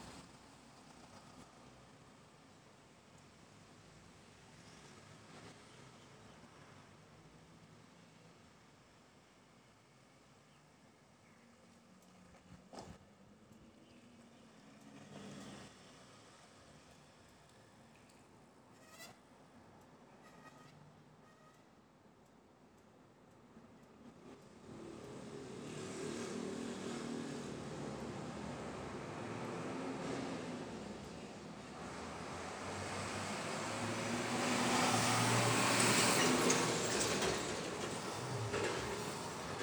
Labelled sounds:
Common Myna (Acridotheres tristis)
- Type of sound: song